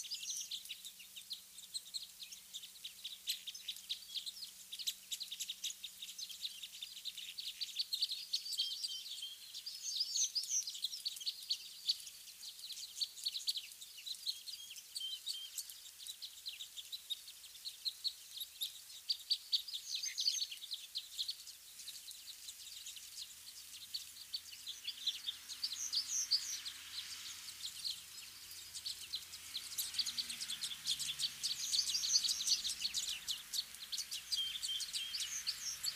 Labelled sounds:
Red Crossbill (Loxia curvirostra)